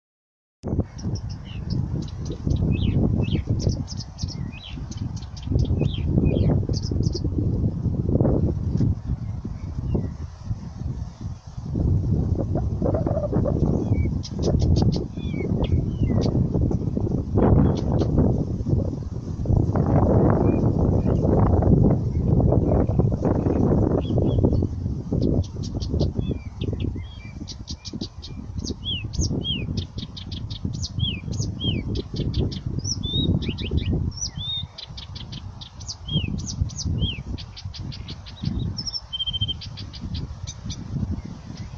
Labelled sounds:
Blyth's Reed Warbler (Acrocephalus dumetorum)
- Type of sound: song
- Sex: male
- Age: adult
- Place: Warszawa, Warszawa, Mazowieckie, Poland
- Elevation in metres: 80
- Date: 2020-06-01 17:20
- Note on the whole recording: positioning of record not exact